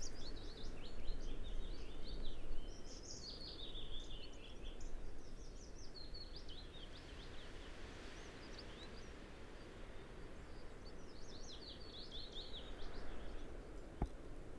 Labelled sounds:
Willow Warbler (Phylloscopus trochilus)
- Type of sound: song